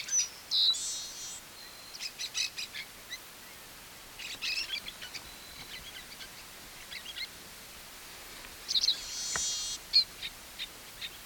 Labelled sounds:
White-browed Blackbird (Leistes superciliaris)